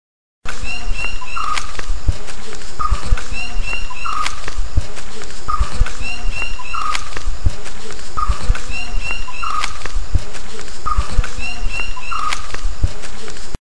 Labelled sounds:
Rufous Woodpecker (Micropternus brachyurus)
- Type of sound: call
- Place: Aralam, Kannur, Kerala, India
- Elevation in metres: 70
- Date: 2009-03-17 11:00